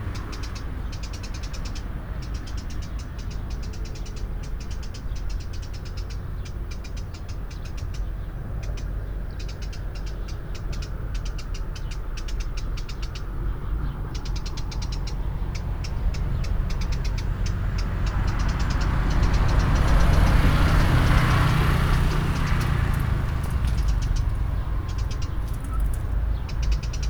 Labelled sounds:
Sardinian Warbler (Curruca melanocephala)
- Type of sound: alarm call